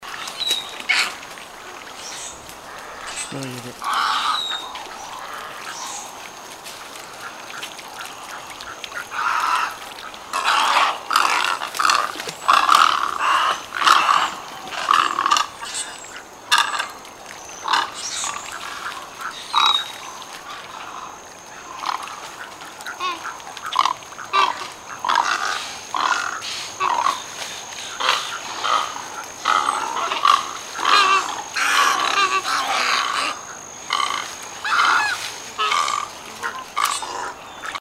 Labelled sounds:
Snowy Egret (Egretta thula)
- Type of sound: call
- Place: Arthur R. Mitchell Loxahatchee Natonal Wildlife Refuge, Palm Beach, Florida, United States
- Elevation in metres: 0
- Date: 2013-04-13 11:00
- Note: Several birds in a mixed group of Great Egret, White Ibis, Wood Stork and a Limpkin. The splashing water you can hear are the small fish that they were fishing for on the surface. Often given while chasing each other around to push the competition of a favoured perch